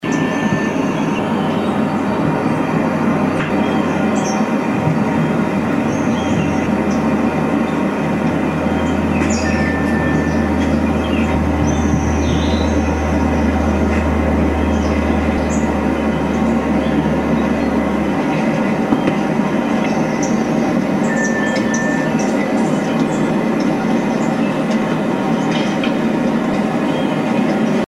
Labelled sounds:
Black Solitaire (Entomodestes coracinus)
- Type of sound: song
- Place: Reserva Natural Mesenia - Paramillo, Colombia
- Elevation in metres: 2100
- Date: 2012-02-16 06:59